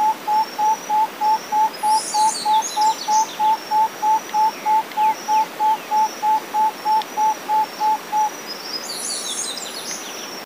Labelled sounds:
Spotted Bamboowren (Psilorhamphus guttatus)
- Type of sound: song